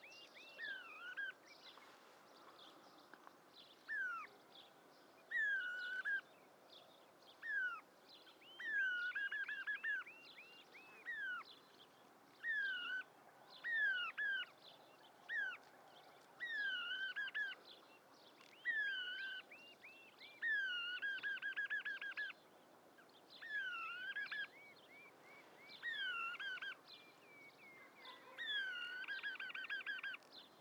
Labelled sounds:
Afghan Babbler (Argya huttoni)
- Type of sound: call